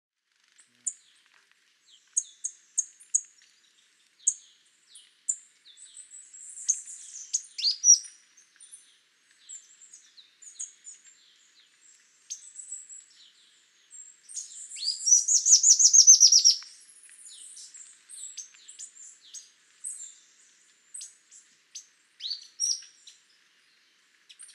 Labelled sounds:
Sooty-capped Bush Tanager (Chlorospingus pileatus)
- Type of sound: call, song
- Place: Cerro Colorado, Panama
- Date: 2015-02-28 8:00